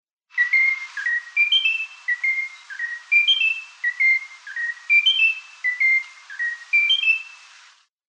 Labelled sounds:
Munchique Wood Wren (Henicorhina negreti)
- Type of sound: song
- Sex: male
- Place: El Planchon (PNN Munchique), Charguayaco, Vereda La Romelia, Mpio El Tambo, Cauca, Colombia
- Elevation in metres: 2450
- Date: 2000-09-28
- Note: Response after play back. Male collected by me and placed on 1OCT2000 at the Museo de Historia Natural de la Universidad del Cauca. Coordinates: 7º32’N 76º57’W